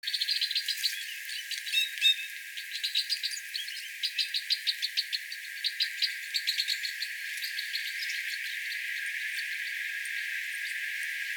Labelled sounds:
Two-barred Crossbill (Loxia leucoptera)
- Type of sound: flight call
- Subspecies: bifasciata
- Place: Cheboksary, gorod Cheboksary, Chuvash Republic, Russian Federation
- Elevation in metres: 110
- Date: 2014-04-24 11:30